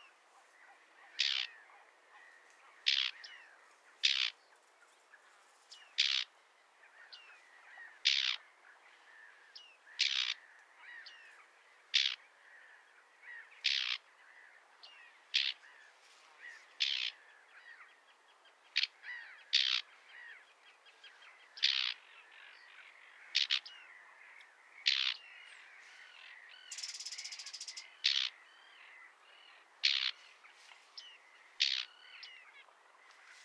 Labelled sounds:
Eurasian Reed Warbler (Acrocephalus scirpaceus)